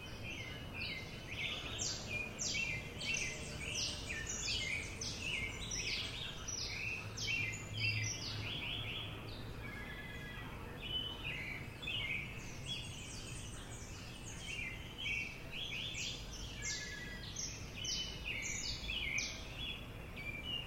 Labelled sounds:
Black-billed Thrush (Turdus ignobilis)
- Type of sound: dawn song